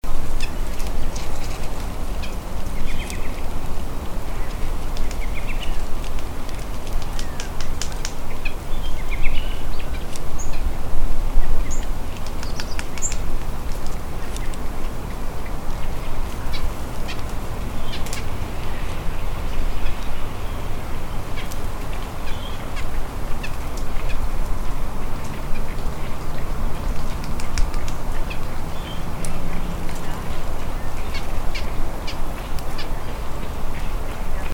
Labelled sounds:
White-breasted Nuthatch (Sitta carolinensis)
- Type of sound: call
- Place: North Saskatchewan River east bank, Saskatoon, SK, Canada
- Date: 2013-05-08 13:54